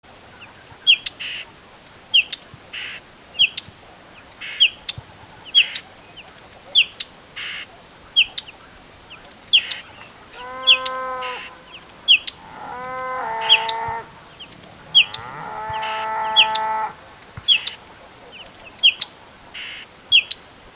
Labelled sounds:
Whinchat (Saxicola rubetra)
- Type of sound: alarm call
- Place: Kozlovskiy rayon, Chuvashia, Russian Federation
- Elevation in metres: 50
- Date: 2015-07-18 15:30